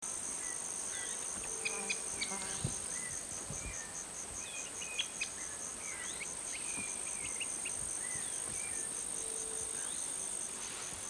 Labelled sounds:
Rufous-sided Crake (Laterallus melanophaius)
- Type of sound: call
- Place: Pouso Alegre Lodge, Poconé, Mato Grosso, Brazil
- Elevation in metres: 120
- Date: 2019-10-03 16:30